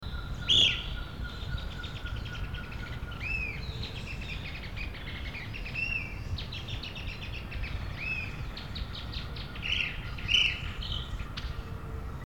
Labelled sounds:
Scalloped Woodcreeper (Lepidocolaptes falcinellus)
- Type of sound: call, song
- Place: Paraje María Soledad, Dpto Gral Belgrano, Misiones, Argentina
- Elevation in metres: 320
- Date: 2006-10-18 8:00